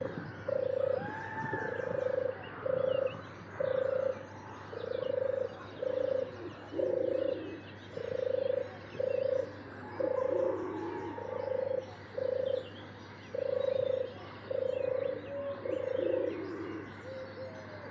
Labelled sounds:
European Turtle Dove (Streptopelia turtur)
- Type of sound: song
- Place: Arrondissement de Saint-Nazaire (near Saint-André-des-Eaux), Loire-Atlantique, Pays de la Loire, France
- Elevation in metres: 0
- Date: 2022-05-01 07:11